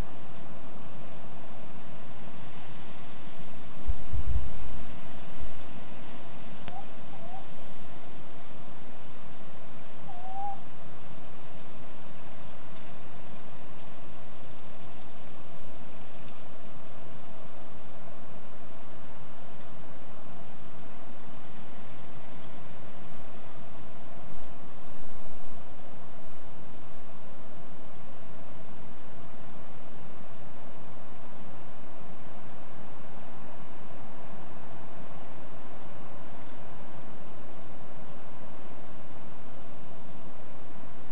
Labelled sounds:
Tawny Owl (Strix aluco)